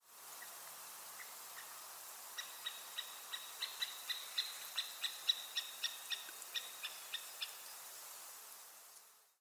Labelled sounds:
Great Spotted Woodpecker (Dendrocopos major)
- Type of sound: song
- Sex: male
- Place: Königstuhl Heidelberg, Germany
- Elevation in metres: 550
- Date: 2021-04-01 12:49